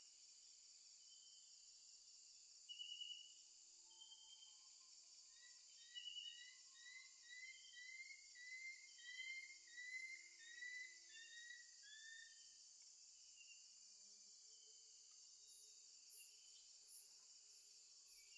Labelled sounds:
Long-tailed Woodcreeper (Deconychura longicauda)
- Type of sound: song
- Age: adult
- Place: Tarapacá, Amazonas Department. Campamento Doña Flor, Colombia
- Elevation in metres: 90
- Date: 2019-11-13 08:30